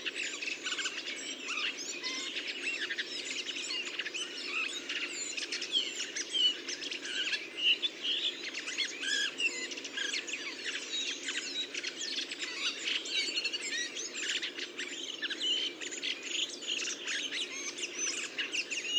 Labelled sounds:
Redwing (Turdus iliacus)
- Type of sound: song